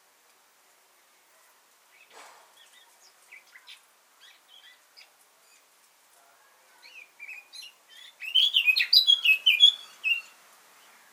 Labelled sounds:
Eurasian Blackcap (Sylvia atricapilla)
- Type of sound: song